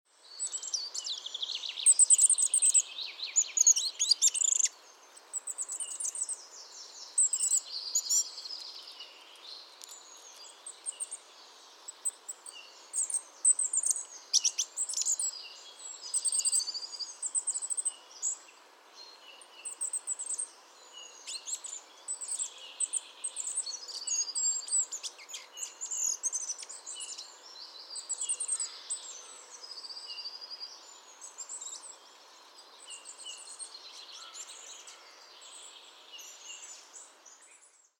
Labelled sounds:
Goldcrest (Regulus regulus)
- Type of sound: subsong
- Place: Meerhout, Antwerpen, Vlaanderen, Belgium
- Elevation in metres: 20
- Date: 2021-02-24 09:20